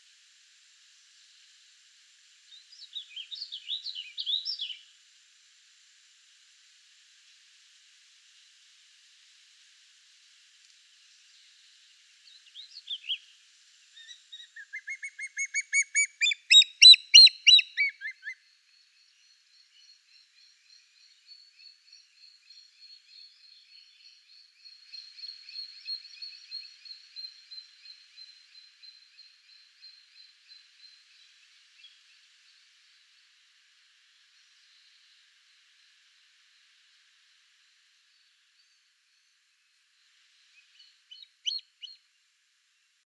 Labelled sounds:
Common Black Hawk (Buteogallus anthracinus)
- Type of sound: call